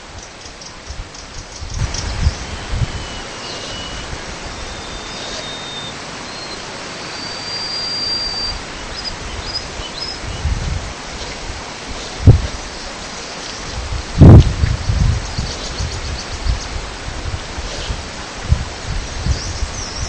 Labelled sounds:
Hume's Bush Warbler (Horornis brunnescens)
- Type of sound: call, song
- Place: Munsyari, Pithoragarh, Uttarakhand, India
- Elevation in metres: 2200
- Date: 2016-02-25 11:08
- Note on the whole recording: Bird heard singing / call two days in a row, but seemed to have moved on the next day. Seen in Ringaal on the edge of a Himalayan Cold Temperate Forests (Oaks, Alder, Walnut). Bird is presumed to have been migrating to its breeding habitat